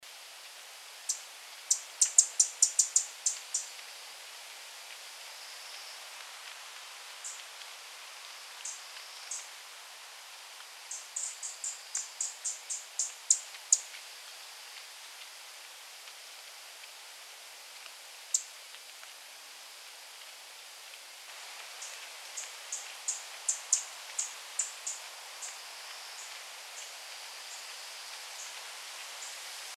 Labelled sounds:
Red-keeled Flowerpecker (Dicaeum australe)
- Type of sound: call
- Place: Nug-As Forest, Alcoy, Cebu, Central Visayas, Philippines
- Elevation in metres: 750
- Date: 2020-03-01 11:56